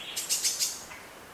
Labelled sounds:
Yucatan Vireo (Vireo magister)
- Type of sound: Scolding
- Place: Roland's Garden Guesthouse, Guanaja, Bay Islands, Honduras
- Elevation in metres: 30
- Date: 2017-03-18 10:30